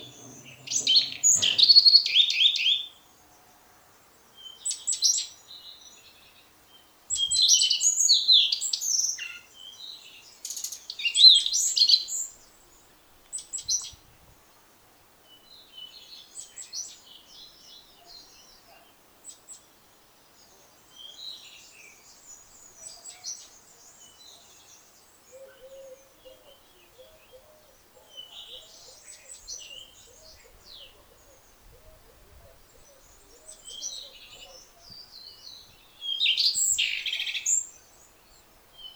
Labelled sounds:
Common Redstart (Phoenicurus phoenicurus)
- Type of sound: song